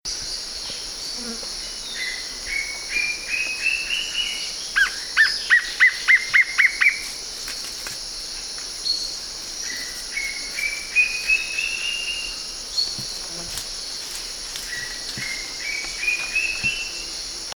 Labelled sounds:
Black Antbird (Cercomacroides serva)
- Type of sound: song
- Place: Bella Flor, Nicolas Suarez, Pando Department, Bolivia
- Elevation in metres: 220
- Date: 2019-08-31 16:00